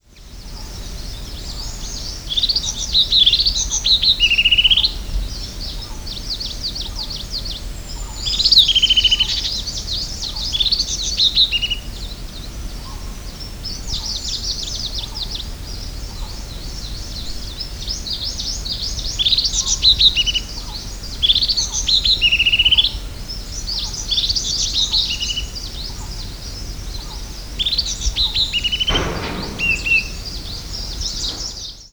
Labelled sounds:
Yellow-cheeked Tit (Machlolophus spilonotus)
- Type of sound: song
- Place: Ang Ka Summit Trail, Doi Inthanon National Park, Thailand
- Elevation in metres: 2600
- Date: 1991-03-19